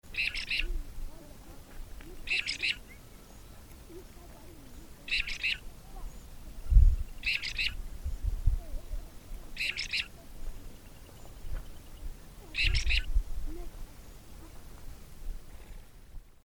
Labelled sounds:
Somali Fiscal (Lanius somalicus)
- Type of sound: call
- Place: May Gago area, Somaliland, Somalia
- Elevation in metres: 1300
- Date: 2010-12-11 08:15